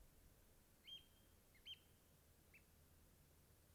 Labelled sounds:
Eurasian Oystercatcher (Haematopus ostralegus)
- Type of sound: nocturnal flight call
- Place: Kinloch, Isle of Rum, Scotland, United Kingdom
- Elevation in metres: 10
- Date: 2021-03-19 22:06